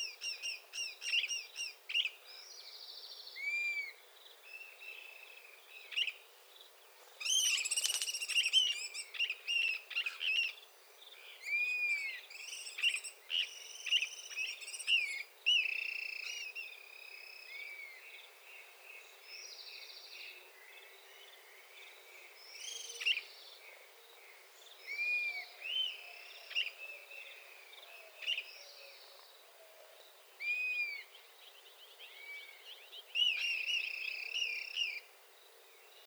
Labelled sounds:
Dusky-capped Flycatcher (Myiarchus tuberculifer)
- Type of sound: call